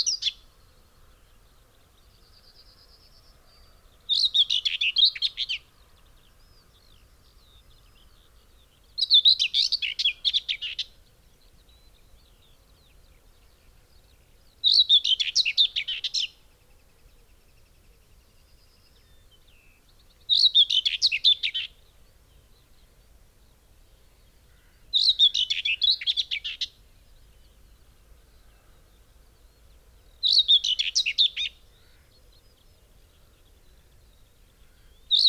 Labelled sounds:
Common Whitethroat (Curruca communis)